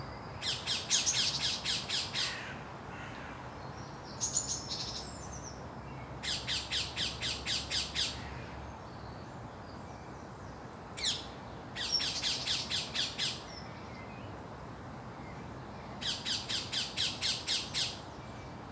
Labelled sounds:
Rose-ringed Parakeet (Psittacula krameri)
- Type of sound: call
- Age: adult
- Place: London Borough of Richmond upon Thames (near London), Greater London, England, United Kingdom
- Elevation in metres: 10
- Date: 2023-06-21 05:49